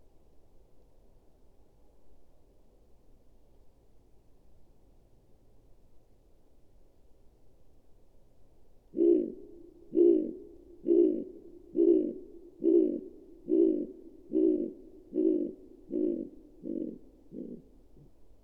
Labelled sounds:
Great Grey Owl (Strix nebulosa)
- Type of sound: song